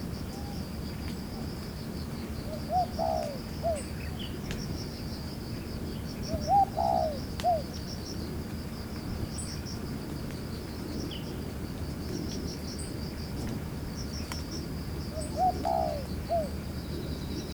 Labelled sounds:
Spotted Dove (Spilopelia chinensis)
- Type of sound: song